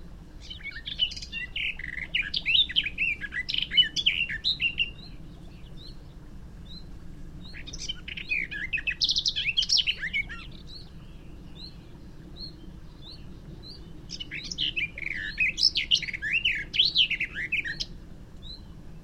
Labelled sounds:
Garden Warbler (Sylvia borin)
- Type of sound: song